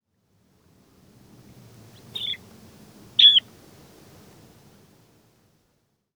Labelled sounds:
Dunlin (Calidris alpina)
- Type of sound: call, flight call
- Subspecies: sakhalina
- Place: Jiuduansha Wetland National Nature Reserve, Shanghai, China
- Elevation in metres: 0
- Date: 2023-09-08 13:29